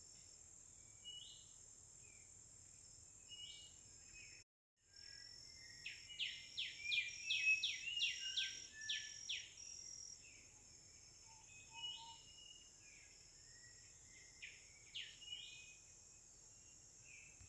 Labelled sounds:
Sooty-capped Babbler (Malacopteron affine)